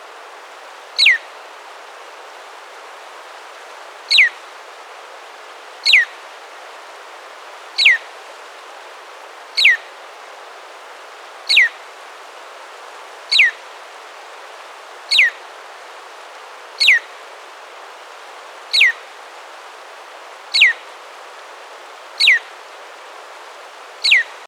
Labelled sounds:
Tawny Antpitta (Grallaria quitensis)
- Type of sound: call